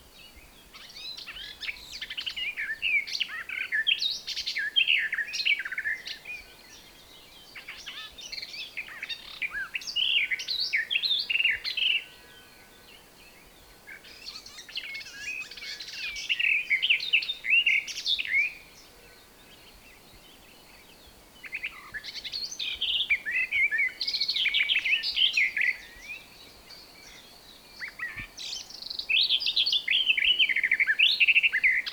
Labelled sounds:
Garden Warbler (Sylvia borin)
- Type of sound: song